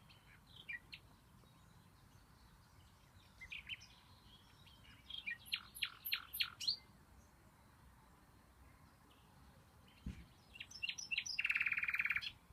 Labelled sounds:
Common Nightingale (Luscinia megarhynchos)
- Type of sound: song